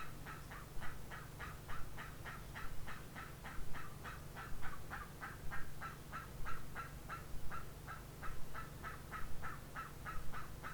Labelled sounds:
Andean Guan (Penelope montagnii)